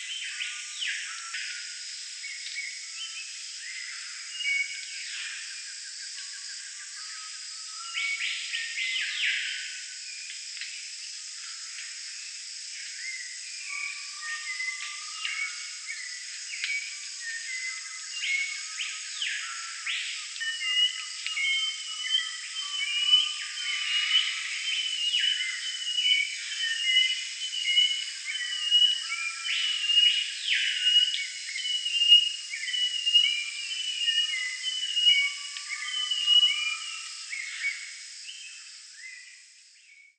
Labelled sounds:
Cinereous Mourner (Laniocera hypopyrra)
- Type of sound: song